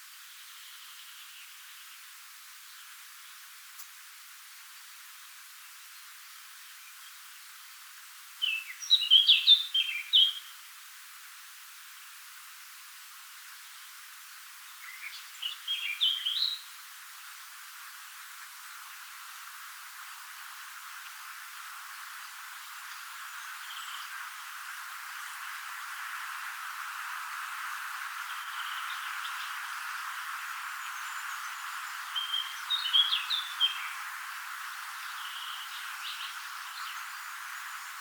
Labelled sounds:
Eurasian Blackcap (Sylvia atricapilla)
- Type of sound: song